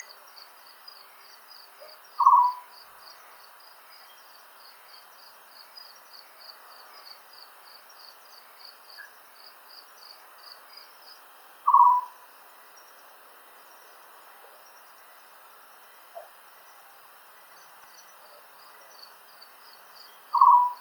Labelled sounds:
African Scops Owl (Otus senegalensis)
- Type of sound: song
- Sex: male
- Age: adult
- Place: Abca's Creek Lodge, Bintang, Gambia
- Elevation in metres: 10
- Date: 2020-02-12 00:24